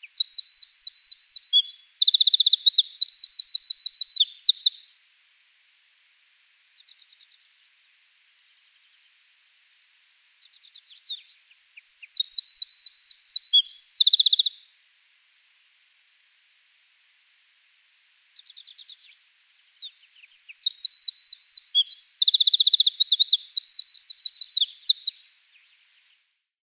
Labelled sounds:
Eurasian Wren (Troglodytes troglodytes)
- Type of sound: song